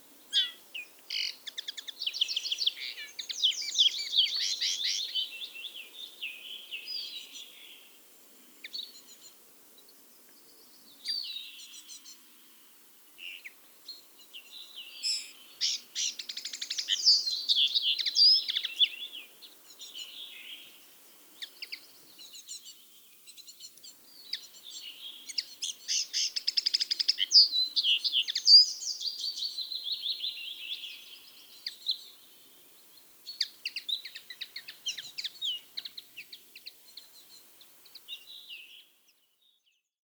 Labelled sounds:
Common Linnet (Linaria cannabina)